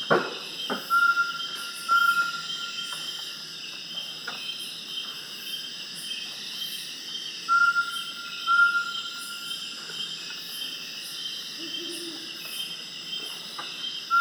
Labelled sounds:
Mountain Scops Owl (Otus spilocephalus)
- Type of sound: song